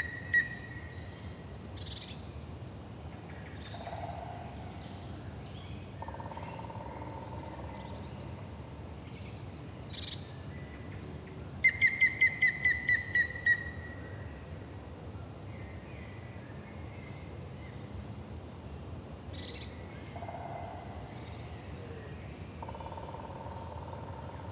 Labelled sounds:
Grey-headed Woodpecker (Picus canus)
- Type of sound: song